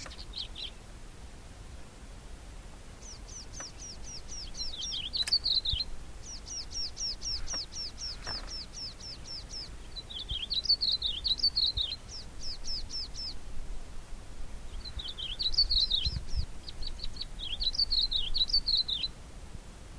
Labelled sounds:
Yellow-bellied Eremomela (Eremomela icteropygialis)
- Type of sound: call